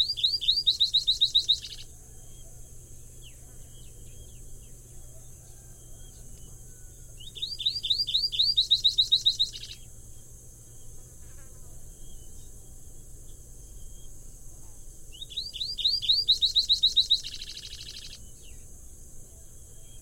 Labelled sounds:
Morelet's Seedeater (Sporophila morelleti)
- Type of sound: song